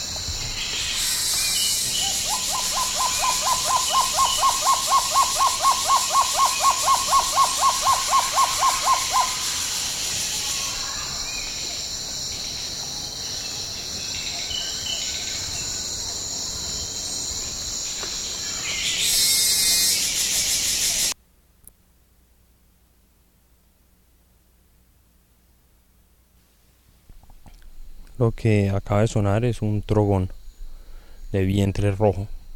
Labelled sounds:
Black-tailed Trogon (Trogon melanurus)